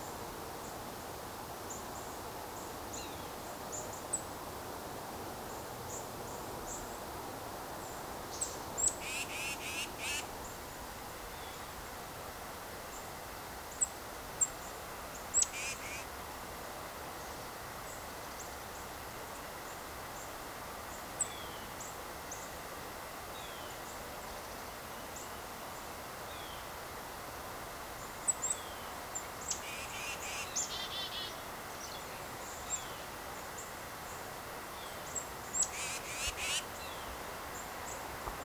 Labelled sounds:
Tufted Titmouse (Baeolophus bicolor)
- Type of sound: call